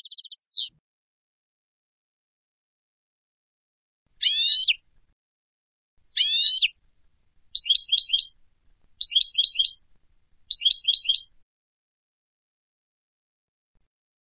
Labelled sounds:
European Goldfinch (Carduelis carduelis)
- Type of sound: song